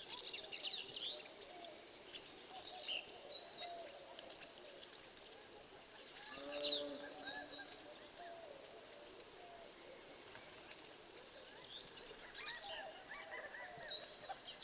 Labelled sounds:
California Quail (Callipepla californica)